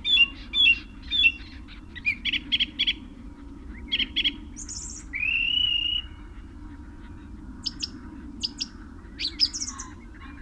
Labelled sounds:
Song Thrush (Turdus philomelos)
- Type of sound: song